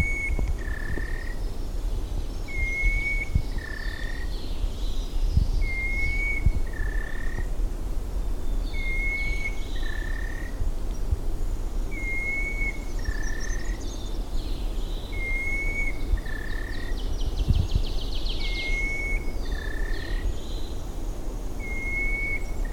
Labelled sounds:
Muisca Antpitta (Grallaria rufula)